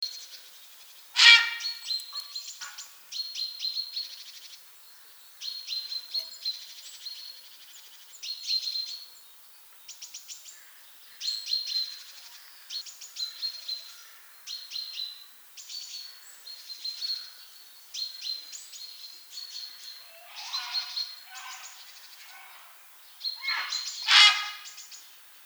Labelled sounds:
Grey Heron (Ardea cinerea)
- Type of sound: call
- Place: Wäldchen b. Grünsink (near Hofstetten), Landsberg am Lech, Oberbayern, Bayern, Germany
- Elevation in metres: 650
- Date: 2017-02-18 11:23
- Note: at least 3 Grey Herons in the nesting trees from last year